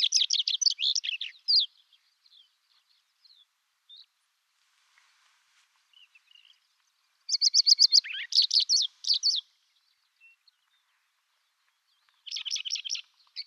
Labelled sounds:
Athi Short-toed Lark (Alaudala athensis)